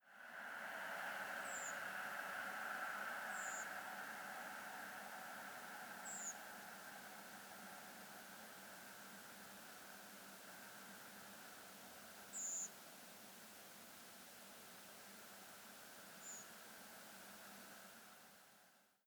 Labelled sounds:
Redwing (Turdus iliacus)
- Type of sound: flight call
- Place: Tychy Hetmańska (near Tychy), Tychy, śląskie, Poland
- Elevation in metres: 260
- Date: 2019-10-08 04:13